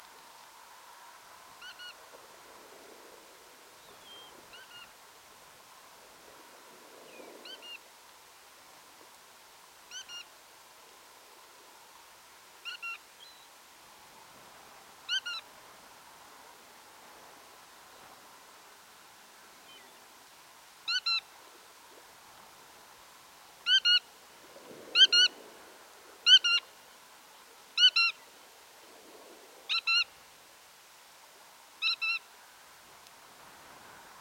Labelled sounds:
Bar-tailed Godwit (Limosa lapponica)
- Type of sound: call
- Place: Vadsø, Finnmark, Norway
- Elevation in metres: 0
- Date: 2019-08-22 16:00